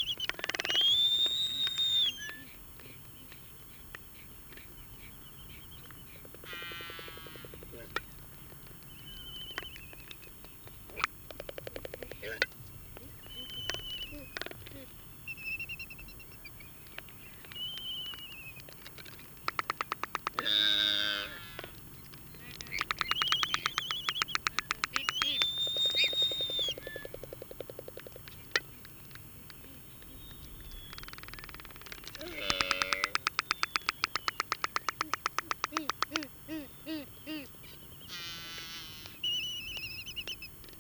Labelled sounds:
Black-footed Albatross (Phoebastria nigripes)
- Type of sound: call